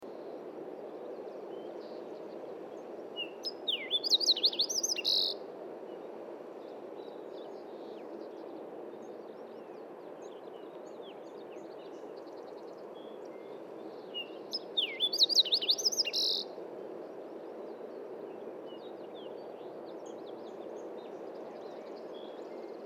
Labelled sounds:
Thick-billed Fox Sparrow (Passerella megarhyncha)
- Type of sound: song
- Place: Yuba Gap, Placer County, California, United States
- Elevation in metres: 1700
- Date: 2016-07-11 06:46